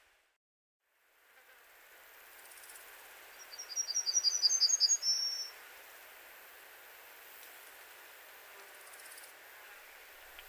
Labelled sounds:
Yellowhammer (Emberiza citrinella)
- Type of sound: song